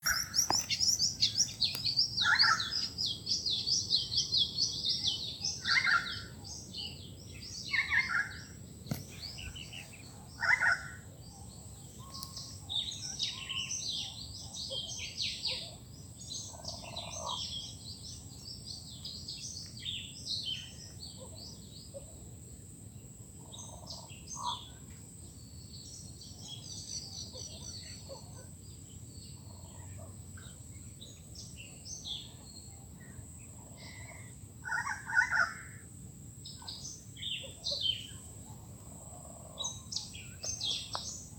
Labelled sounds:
Black Butcherbird (Melloria quoyi)
- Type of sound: song
- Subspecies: spaldingi
- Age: adult
- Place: Leanyer, City of Darwin, Northern Territory, Australia
- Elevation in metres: 10
- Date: 2023-03-25 07:35
- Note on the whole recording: territorial singing, with some subsong; mimicry of Barking Owl in subsong